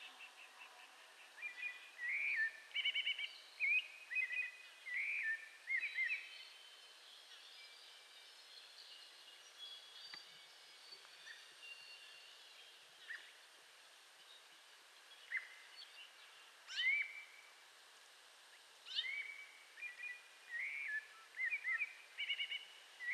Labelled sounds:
White-throated Thrush (Turdus assimilis)